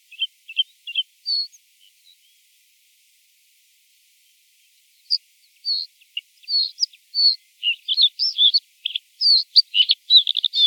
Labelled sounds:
Bluethroat (Luscinia svecica)
- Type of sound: song